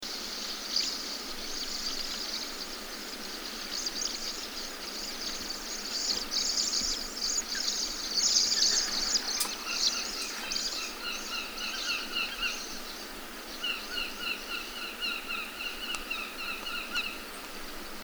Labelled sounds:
Orange-breasted Falcon (Falco deiroleucus)
- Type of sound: song
- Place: La Gran Sabana, Bolívar, Venezuela
- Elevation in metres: 2000
- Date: 2017-02-03 09:00